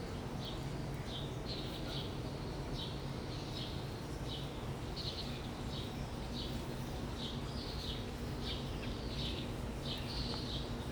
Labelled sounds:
Antillean Nighthawk (Chordeiles gundlachii)
- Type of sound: call